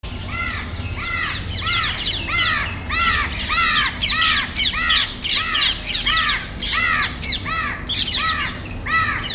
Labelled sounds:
House Crow (Corvus splendens)
- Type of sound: alarm call
- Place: Bardez (near Calangute), North Goa, Goa, India
- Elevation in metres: 10
- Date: 2014-11-16 08:30